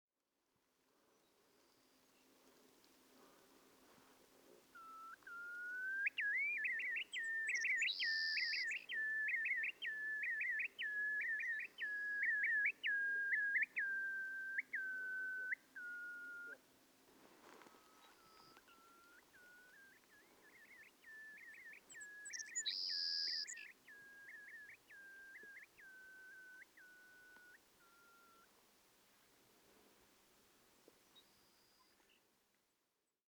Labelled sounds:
Bristle-thighed Curlew (Numenius tahitiensis)
- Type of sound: song
- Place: Coffee Dome, Kougarok Road, Nome Census Area, Alaska, United States
- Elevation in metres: 180
- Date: 2017-06-06 06:25